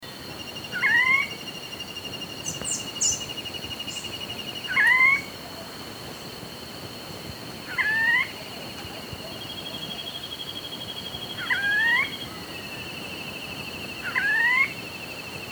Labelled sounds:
Ruddy Foliage-gleaner (Clibanornis rubiginosus)
- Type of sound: call
- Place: RNA Arrierito Antioqueño, Anorí, Antioquia, Colombia
- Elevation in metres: 1800
- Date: 2014-03-05 07:00